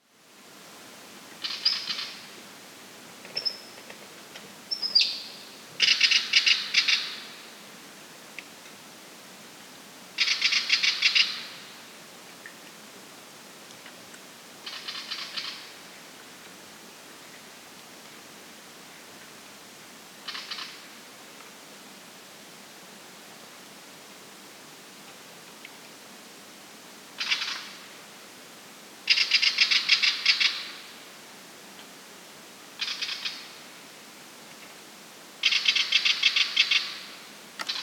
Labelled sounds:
Willie Wagtail (Rhipidura leucophrys)
- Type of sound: call
- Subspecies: leucophrys
- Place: The Pilliga, New South Wales, Australia
- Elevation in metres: 320
- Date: 2020-06-27 18:00